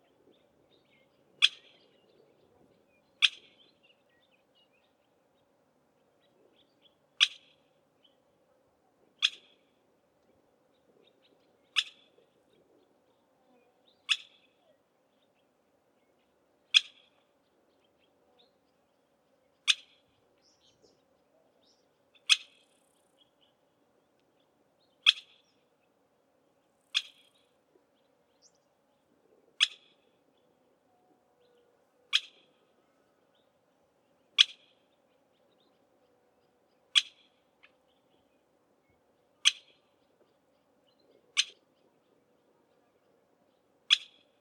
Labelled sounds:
African Goshawk (Accipiter tachiro)
- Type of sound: call